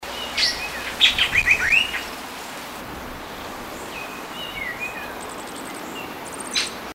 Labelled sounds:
Black-headed Saltator (Saltator atriceps)
- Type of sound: song
- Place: Tapanti National Park, Costa Rica
- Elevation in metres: 1400
- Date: 2012-06-29